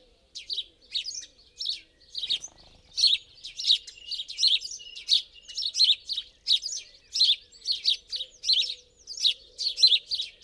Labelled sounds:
House Sparrow (Passer domesticus)
- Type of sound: call